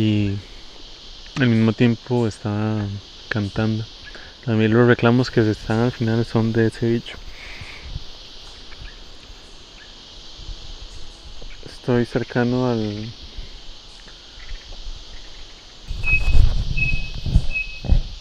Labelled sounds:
Stripe-breasted Wren (Cantorchilus thoracicus)
- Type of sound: song